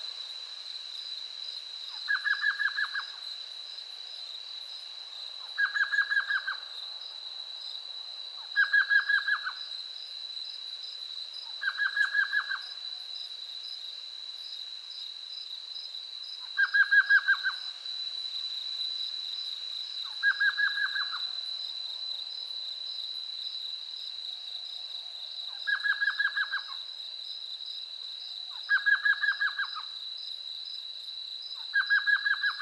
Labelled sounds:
Elf Owl (Micrathene whitneyi)